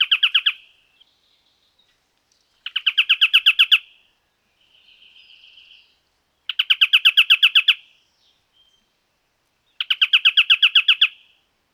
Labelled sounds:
Ochre-flanked Tapaculo (Eugralla paradoxa)
- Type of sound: song